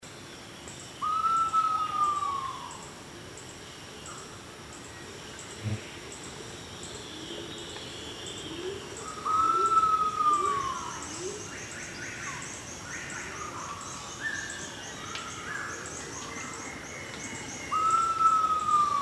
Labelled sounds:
Pheasant Pigeon (Otidiphaps nobilis)
- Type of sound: song
- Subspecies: cervicalis
- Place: Papua New Guinea Varirata National Park, National Capital District, Papua New Guinea
- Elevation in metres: 750
- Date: 2006-12-31 07:30